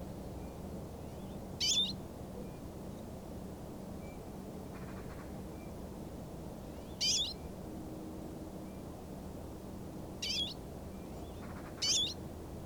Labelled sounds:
Common Redpoll (Acanthis flammea)
- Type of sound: call